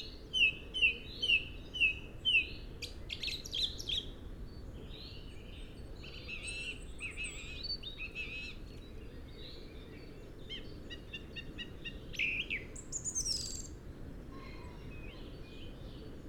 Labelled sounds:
Song Thrush (Turdus philomelos)
- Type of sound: song